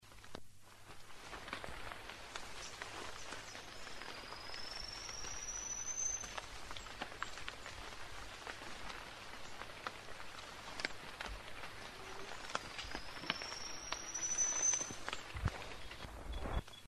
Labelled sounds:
Russet-crowned Warbler (Myiothlypis coronata)
- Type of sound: call, song
- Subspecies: frontalis
- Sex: female
- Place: Apa Apa forest, near Chulumani, Bolivia
- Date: 2006-04-17 07:00
- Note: Not 100% sure about ID <= WP: remark applies to initial ID as Fruiteater